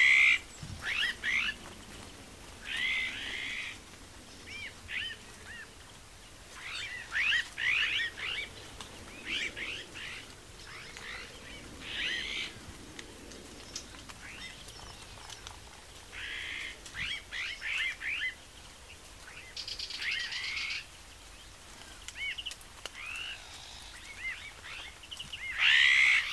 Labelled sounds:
Iberian Magpie (Cyanopica cooki)
- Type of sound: call